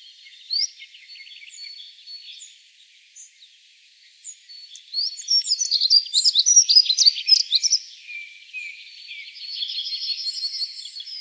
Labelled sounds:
Dunnock (Prunella modularis)
- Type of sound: song